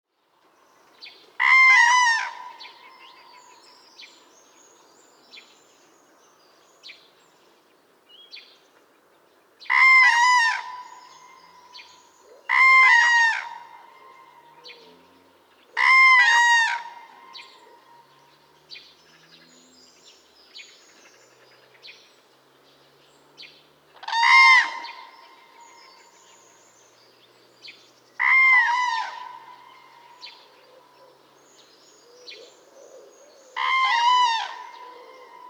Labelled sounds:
Common Crane (Grus grus)
- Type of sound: call
- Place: Källedalen, Fröstorp, Tibro, Västergötland, Sweden
- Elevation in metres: 140
- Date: 2013-07-26 05:40